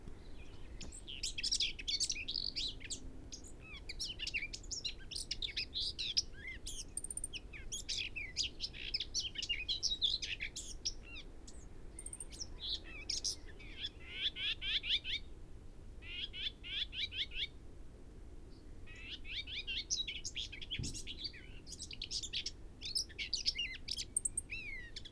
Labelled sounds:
Common Whitethroat (Curruca communis)
- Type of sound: call, song
- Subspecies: communis
- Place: Ryedale District (near Helperthorpe), North Yorkshire, England, United Kingdom
- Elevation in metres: 80
- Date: 2021-06-05 05:34